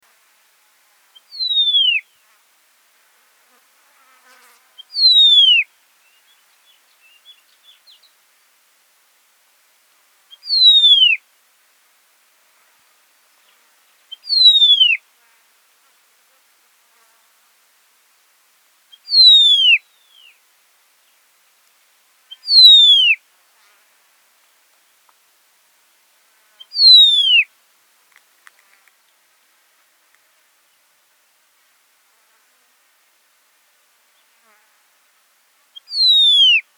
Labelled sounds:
Eastern Long-billed Lark (Certhilauda semitorquata)
- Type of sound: song
- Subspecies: semitorquata
- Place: nr Daggakraal, Pixley Ka Seme Local Municipality, Eastvaal District Council, Mpumalanga, South Africa
- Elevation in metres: 1800
- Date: 2019-11-04 09:13